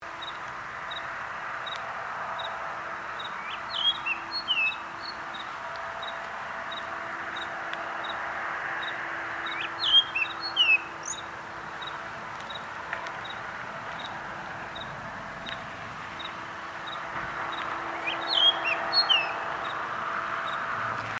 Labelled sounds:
Chiguanco Thrush (Turdus chiguanco)
- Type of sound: song
- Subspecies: anthracinus
- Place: Camarones, Florentino Ameghino, Chubut, Argentina
- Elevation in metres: 10
- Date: 2018-02-03 06:00
- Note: Singing from a electric wire about 40ft away. This species is expanding its range into this area and are now quite common (at least around some towns), which is not reflected in the range map